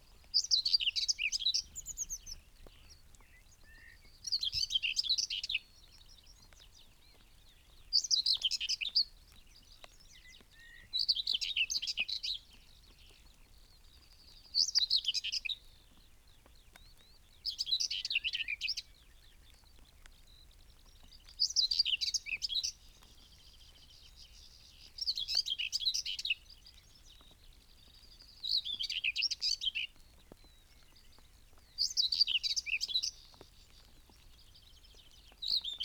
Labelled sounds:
Common Whitethroat (Curruca communis)
- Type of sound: song